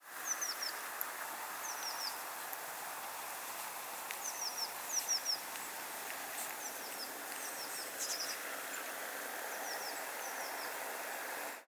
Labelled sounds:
Eurasian Blue Tit (Cyanistes caeruleus)
- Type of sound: flight call
- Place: Estuário do Âncora, Caminha, Viana do Castelo, Portugal
- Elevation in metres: 0
- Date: 2022-01-16 10:56